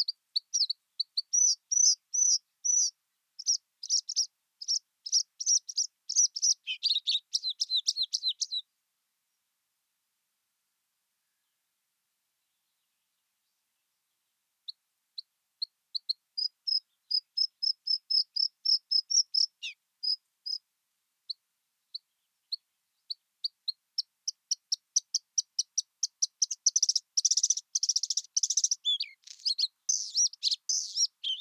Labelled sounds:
Bluethroat (Luscinia svecica)
- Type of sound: song